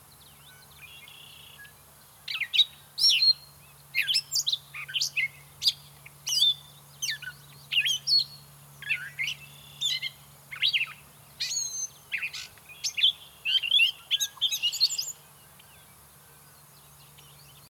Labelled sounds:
Grey Catbird (Dumetella carolinensis)
- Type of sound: song